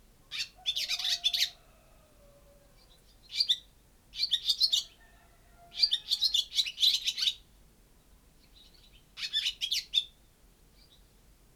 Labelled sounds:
Barn Swallow (Hirundo rustica)
- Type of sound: song